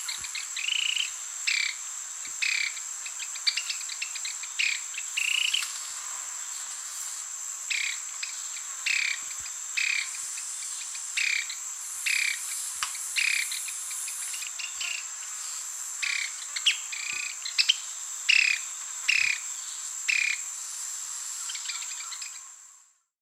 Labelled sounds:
Yellow Tyrannulet (Capsiempis flaveola)
- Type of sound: duet